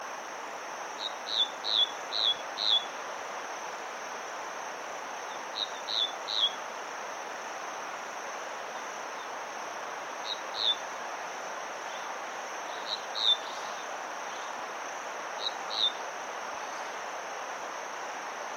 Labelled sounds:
Javan Bush Warbler (Locustella montis)
- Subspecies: timorensis
- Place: Hatu Builico valley, Mount Ramelau, Timor-Leste, East Timor
- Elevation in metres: 1900
- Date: 2009-12-21 08:00